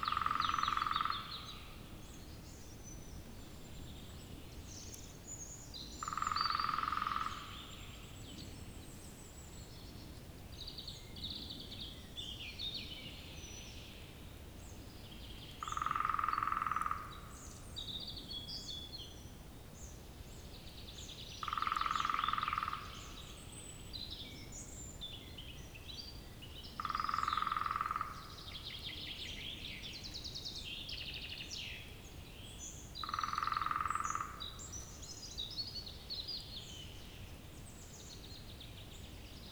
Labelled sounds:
Lesser Spotted Woodpecker (Dryobates minor)
- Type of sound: drumming